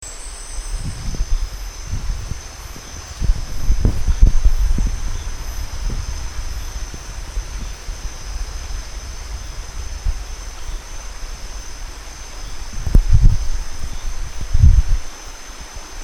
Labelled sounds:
Orange-billed Sparrow (Arremon aurantiirostris)
- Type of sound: song
- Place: Reserva Biologica Colonso-Chalupas, Ecuador
- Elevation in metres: 500
- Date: 2016-05-17 06:30